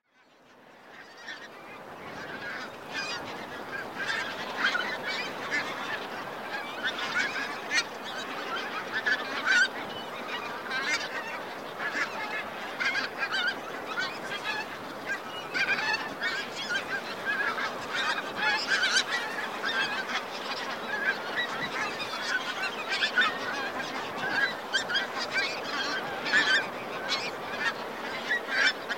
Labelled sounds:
Pink-footed Goose (Anser brachyrhynchus)
- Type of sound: call
- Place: North Norfolk District (near Salthouse), Norfolk, England, United Kingdom
- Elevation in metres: 20
- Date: 2017-11-13 08:00
- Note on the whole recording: Unmodified recording A flock of Pinkfeet in a sugar beet field Winter feeding